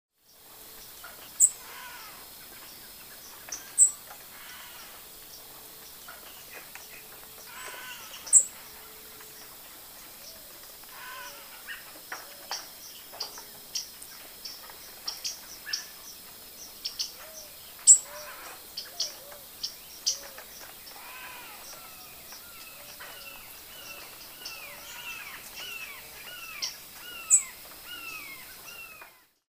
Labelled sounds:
Black-and-white Warbler (Mniotilta varia)
- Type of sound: call
- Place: River Lakes Conservation Area near Viera, Brevard Co, Florida, United States
- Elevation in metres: 0
- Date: 2019-01-08 07:53